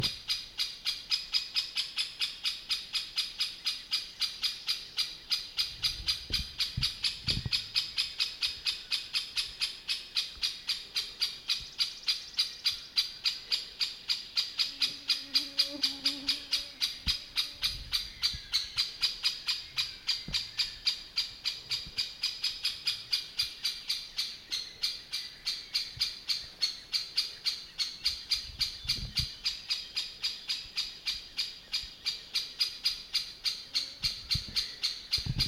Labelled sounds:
Great Spotted Woodpecker (Dendrocopos major)
- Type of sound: alarm call, begging call, call
- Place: Gmina Białowieża (near Białowieża), hajnowski, podlaskie, Poland
- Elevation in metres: 180
- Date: 2019-05-26 12:30
- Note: Male with food near the nest, in the background you can hear young begging